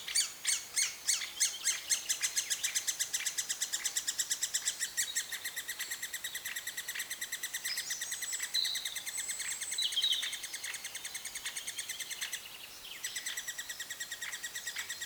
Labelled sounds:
Eurasian Three-toed Woodpecker (Picoides tridactylus)
- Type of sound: begging call, call
- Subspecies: alpinus
- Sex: male
- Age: juvenile
- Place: Haut-Jura, Gex, Ain, France
- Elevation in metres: 1480
- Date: 2014-06-13 12:30
- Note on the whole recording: Fully grown young begging at entrance of nest hole, pretty much without interruption. The adult male is calling nearby, as if trying to get its young to leave the nest. Adult can also be heard tapping on a tree trunk. Same bird recorded the next day: XC182128. Location not precise